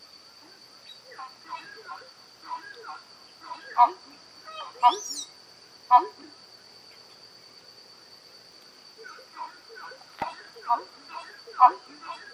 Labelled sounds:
Horned Screamer (Anhima cornuta)
- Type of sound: song
- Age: adult
- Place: Campestre de Goiás, Campestre de Goiás, Goiás, Brazil
- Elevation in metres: 650
- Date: 2021-09-15 6:35